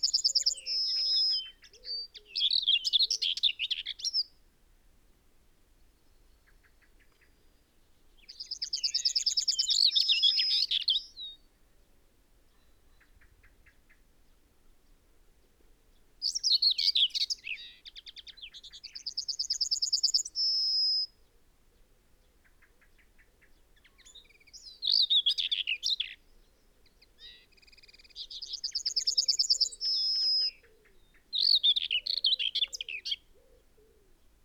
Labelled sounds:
Common Whitethroat (Curruca communis)
- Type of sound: song